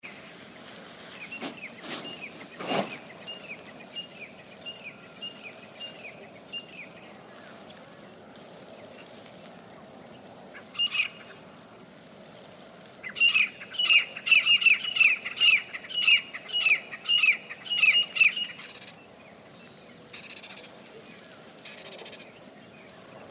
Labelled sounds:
Grey Francolin (Ortygornis pondicerianus)
- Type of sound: song
- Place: Kutch, Gujarat, India
- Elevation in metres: 40
- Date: 2017-12-03 09:30
- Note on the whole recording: Grey Francolins calling and counter calling. This is part of the call which is heard in this clip too XC404355